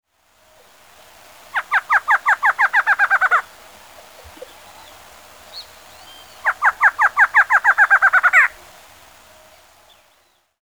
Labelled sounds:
Barred Antshrike (Thamnophilus doliatus)
- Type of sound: song
- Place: Manacapuru, Amazonas, Brazil
- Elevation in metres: 40
- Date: 2021-05-30 15:01